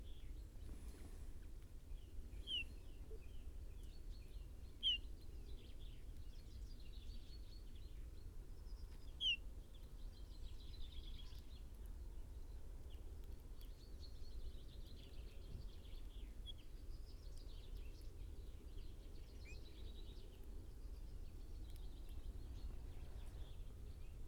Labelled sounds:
Eurasian Bullfinch (Pyrrhula pyrrhula)
- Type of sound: call
- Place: Ryedale District (near West Lutton), North Yorkshire, England, United Kingdom
- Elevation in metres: 90
- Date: 2015-02-21 08:08